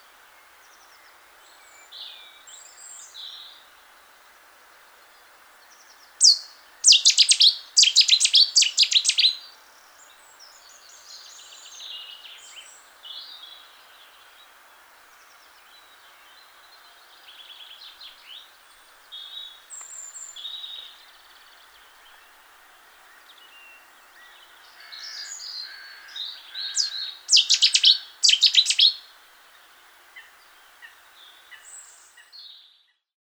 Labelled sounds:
Cetti's Warbler (Cettia cetti)
- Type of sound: song